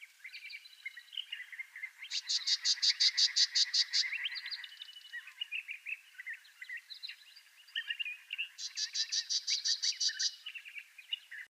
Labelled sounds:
Black-tailed Gnatcatcher (Polioptila melanura)
- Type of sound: song